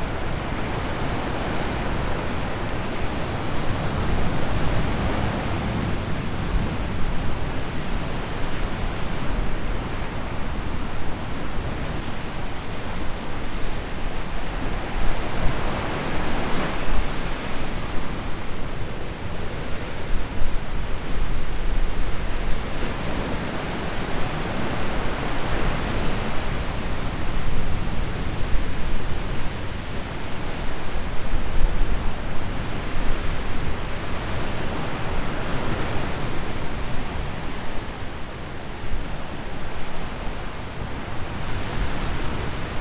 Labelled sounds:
Bananaquit (Coereba flaveola)
- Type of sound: song